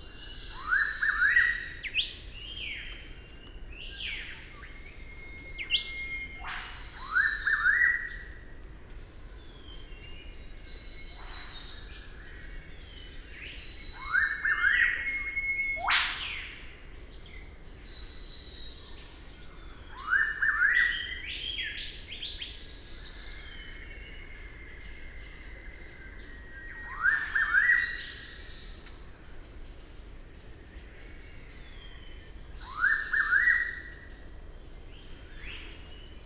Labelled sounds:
Noisy Pitta (Pitta versicolor)
- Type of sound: song